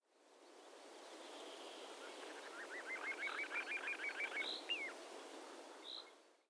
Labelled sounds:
Little Ringed Plover (Charadrius dubius)
- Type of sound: call, song
- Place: Gmina Wyry (near Wyry), Powiat mikołowski, śląskie, Poland
- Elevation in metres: 260
- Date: 2020-05-07 17:50